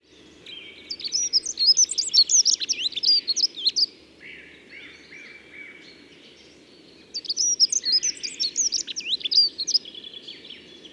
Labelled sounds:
Dunnock (Prunella modularis)
- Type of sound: song
- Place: Kurmenes pagasts, Latvia
- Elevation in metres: 50
- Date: 2007-04-06 06:57